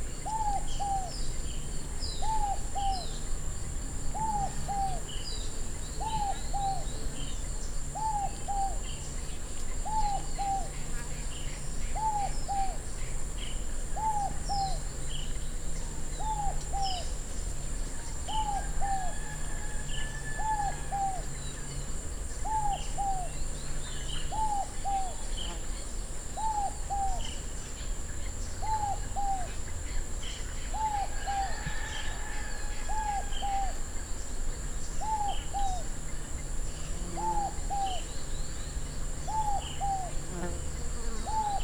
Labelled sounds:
Inca Dove (Columbina inca)
- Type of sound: song